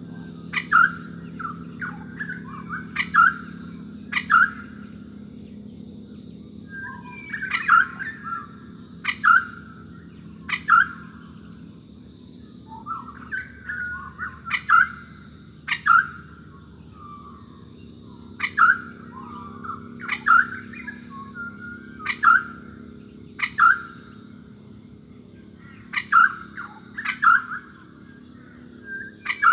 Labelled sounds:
Noisy Friarbird (Philemon corniculatus)
- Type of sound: dawn song